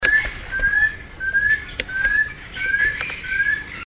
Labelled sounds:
Uniform Crake (Amaurolimnas concolor)
- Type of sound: song
- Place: Do Prata stream, Palmas, Tocantins, Brazil
- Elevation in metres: 240
- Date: 2010-08-04 17:52